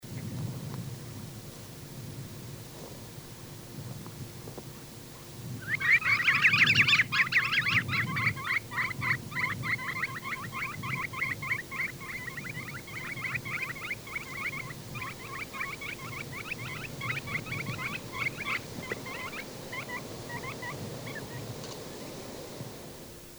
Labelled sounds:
Rufous-bellied Seedsnipe (Attagis gayi)
- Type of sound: call
- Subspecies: simonsi
- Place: Pasco: Pampa Pucacocha, Peru
- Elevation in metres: 4500
- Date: 1983-11-13